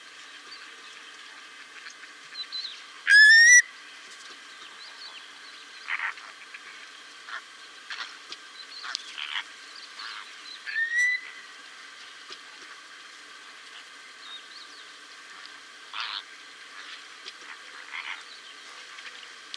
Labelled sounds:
Eurasian Curlew (Numenius arquata)
- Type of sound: flight call
- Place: Delta de l'Ebre, Tarragona, Catalonia, Spain
- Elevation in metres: 0
- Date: 2022-09-17 09:06